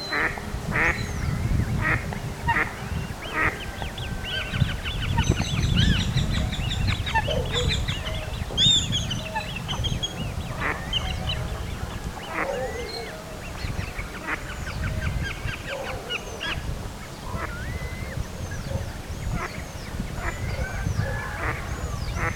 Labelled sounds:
Mallard (Anas platyrhynchos)
- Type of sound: alarm call